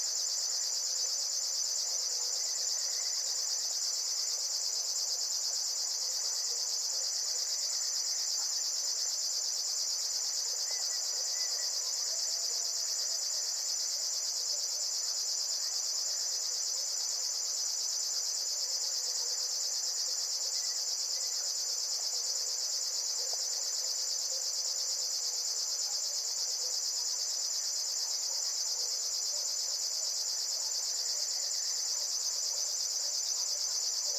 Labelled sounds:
River Warbler (Locustella fluviatilis)
- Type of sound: song
- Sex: male
- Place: Lipowiec (near Dobra Wola), Mława County, Masovian Voivodeship, Poland
- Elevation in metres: 120
- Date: 2013-06-11 23:30